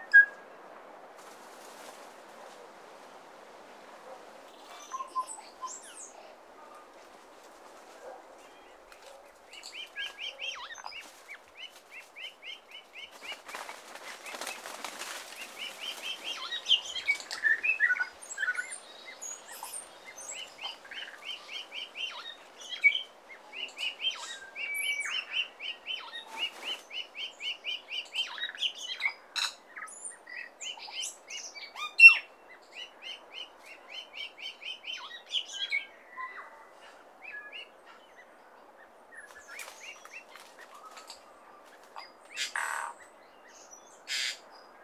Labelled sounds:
Tui (Prosthemadera novaeseelandiae)
- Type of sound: song